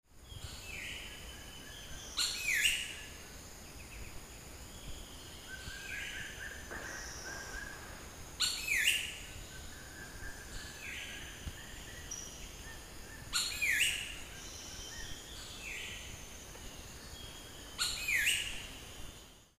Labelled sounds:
Guianan Red Cotinga (Phoenicircus carnifex)
- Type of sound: song
- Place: camp Aya, Trinité Nature Reserve, French Guiana
- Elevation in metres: 120
- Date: 2009-10-22 06:50
- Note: a second individual in background